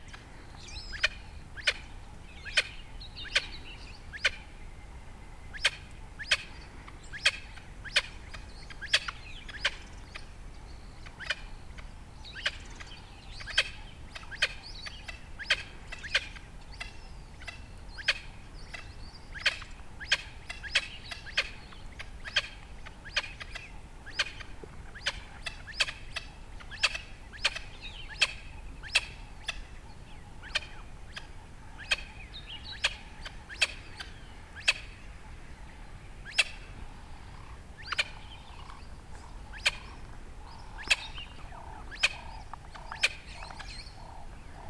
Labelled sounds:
Red-necked Spurfowl (Pternistis afer)
- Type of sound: alarm call, call
- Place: Manyoni, Singida, Tanzania
- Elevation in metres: 1400
- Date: 2014-07-25 07:55
- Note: An alerting adult (probably a female) with a covey of sub-adults